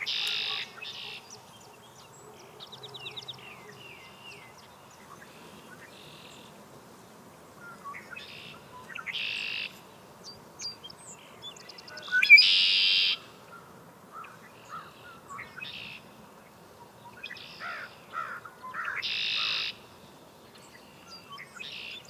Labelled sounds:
Red-winged Blackbird (Agelaius phoeniceus)
- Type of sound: call